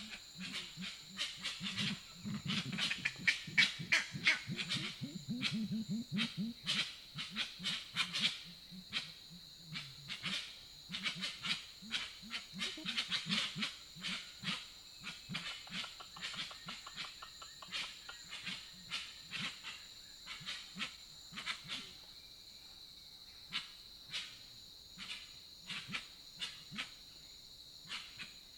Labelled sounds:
Grey-winged Trumpeter (Psophia crepitans)